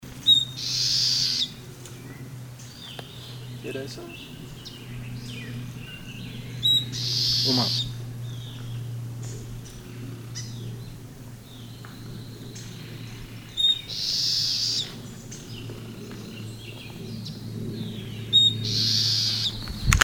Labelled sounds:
Ochre-rumped Antbird (Drymophila ochropyga)
- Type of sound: song
- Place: Intervales State Park. Carmo road, Brazil
- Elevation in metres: 900
- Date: 2014-01-08 09:30